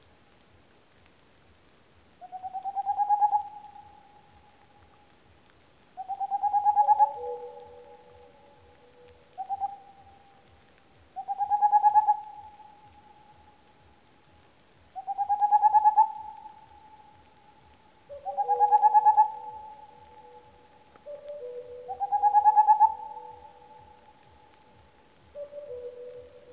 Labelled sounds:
Boreal Owl (Aegolius funereus)
- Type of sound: song
- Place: Czarna Białostocka (near Gmina Czarna Białostocka), białostocki, Podlaskie Voivodeship, Poland
- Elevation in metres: 140
- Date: 2014-04-27 01:30